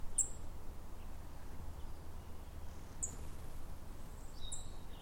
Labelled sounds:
Song Thrush (Turdus philomelos)
- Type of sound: call
- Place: Clandeboye Estate, Bangor, County Down, Northern Ireland, United Kingdom
- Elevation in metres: 70
- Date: 2013-11-25 10:00